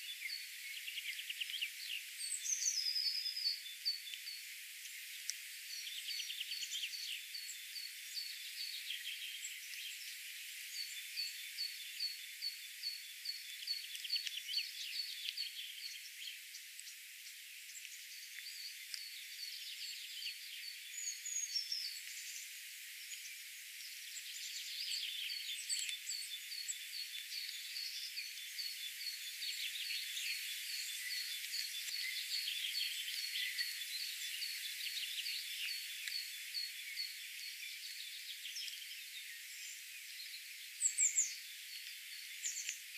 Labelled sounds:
Eurasian Blue Tit (Cyanistes caeruleus)